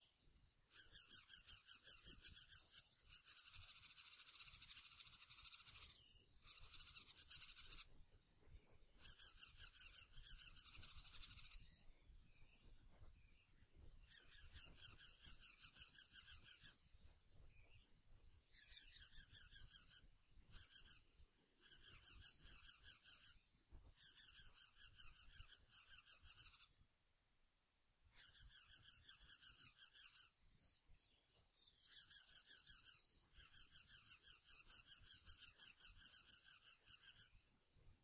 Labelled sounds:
Rufous-crowned Sparrow (Aimophila ruficeps)
- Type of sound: call
- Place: San Augustin Etla, camino al bosque, Mexico
- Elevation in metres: 1900
- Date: 2015-06-01 08:00